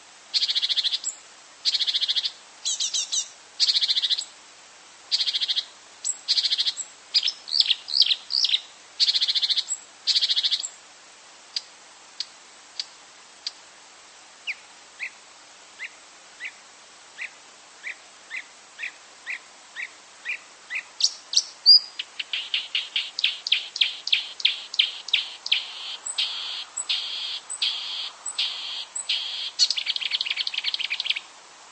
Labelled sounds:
Marsh Warbler (Acrocephalus palustris)
- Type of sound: song